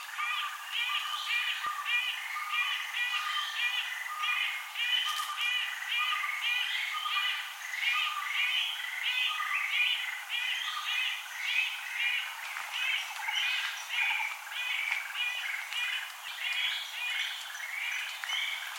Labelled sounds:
Grey-eyed Bulbul (Iole propinqua)
- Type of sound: call
- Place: Tambon Hin Tung, Amphoe Mueang Nakhon Nayok, Chang Wat Nakhon Nayok, Thailand
- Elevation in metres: 750
- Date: 2017-01-19 17:30